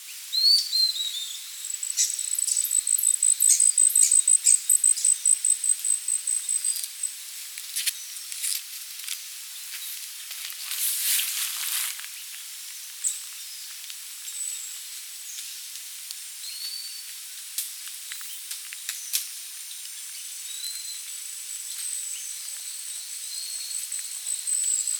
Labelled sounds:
Brown-capped Tyrannulet (Ornithion brunneicapillus)
- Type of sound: call
- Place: Pipeline Road, Colon, Panama
- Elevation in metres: 60
- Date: 2018-12-25 09:32